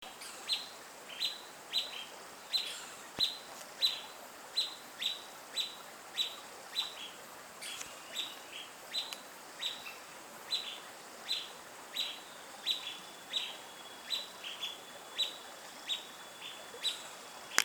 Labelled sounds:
Olivaceous Woodcreeper (Sittasomus griseicapillus)
- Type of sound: song
- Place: Araponga, Minas Gerais, Brazil
- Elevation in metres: 950
- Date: 2013-12-01 09:30